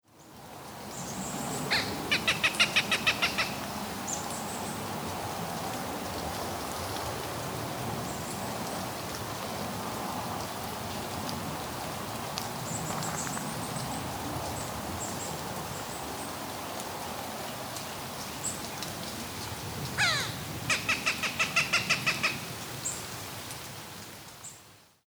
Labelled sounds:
Cooper's Hawk (Accipiter cooperii)
- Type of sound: call
- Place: Valle Vista Staging Area, Moraga, Contra Costa County, California, United States
- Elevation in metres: 140
- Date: 2019-09-16 09:00
- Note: Jeer and kek call given by COHA circling overhead, toward the end of light rain. Edited in Audacity with High pass filter